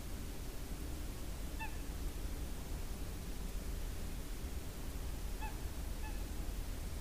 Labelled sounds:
Eurasian Coot (Fulica atra)
- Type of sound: call
- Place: Poelhuis Boerderijcamping (near Winterswijk Meddo), Winterswijk, Gelderland, Netherlands
- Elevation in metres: 30
- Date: 2022-05-03 01:00